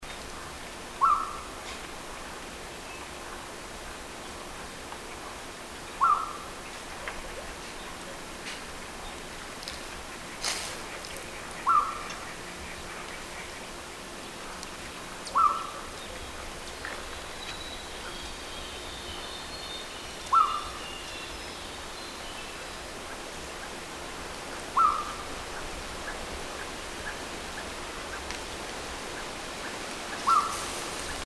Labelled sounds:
Blue-throated Motmot (Aspatha gularis)
- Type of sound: song
- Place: Finca El Pilar, San Cristobal El Bajo, Sacatepequez, Guatemala
- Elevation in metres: 1700
- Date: 2013-03-04 08:30
- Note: One of two birds seen briefly in flight through the canopy as they moved around territory